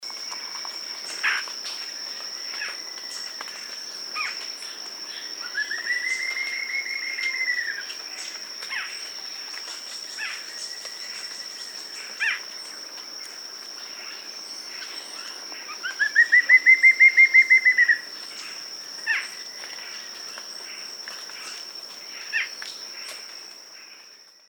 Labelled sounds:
Spot-breasted Antvireo (Dysithamnus stictothorax)
- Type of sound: Calls A and B and song
- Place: Ubatuba, SP. Folha Seca, Brazil
- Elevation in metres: 30
- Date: 2007-04-01 07:23